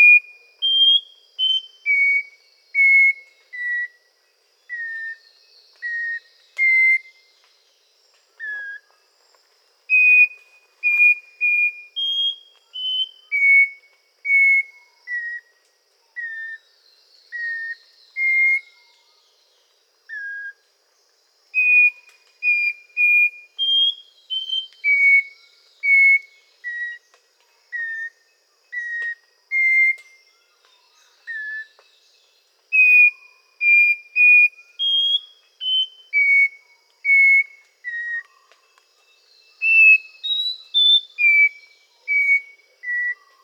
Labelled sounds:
Southern Nightingale-Wren (Microcerculus marginatus)
- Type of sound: song